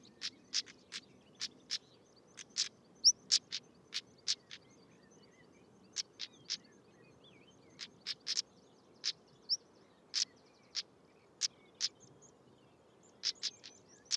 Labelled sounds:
European Stonechat (Saxicola rubicola)
- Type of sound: call
- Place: Kilmichael Point, Wexford, County Wexford, Ireland
- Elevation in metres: 10
- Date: 2022-06-07 17:00